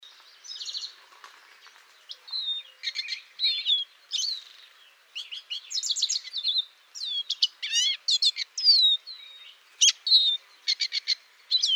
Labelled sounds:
Lesser Goldfinch (Spinus psaltria)
- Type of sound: song
- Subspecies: hesperophilus
- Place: Portal, Arizona, United States
- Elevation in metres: 1400
- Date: 2015-06-06 09:00
- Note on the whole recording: much vocal appropriation